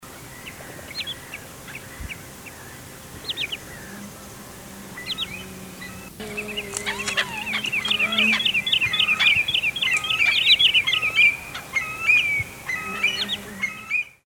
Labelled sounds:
Wood Sandpiper (Tringa glareola)
- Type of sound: call, song
- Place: Akio, Finland
- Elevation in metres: 1
- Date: 1982-06-29
- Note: Ref. tape 2A 90-112